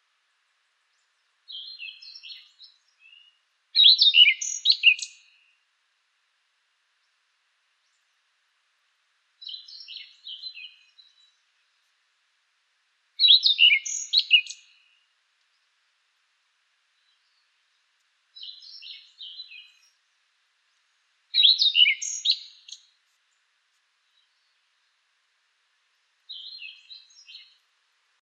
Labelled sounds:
Orange-billed Nightingale-Thrush (Catharus aurantiirostris)
- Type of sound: song